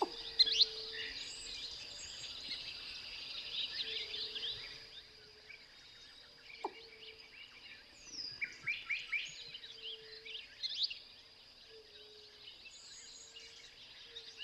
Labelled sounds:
Lesser Roadrunner (Geococcyx velox)
- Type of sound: call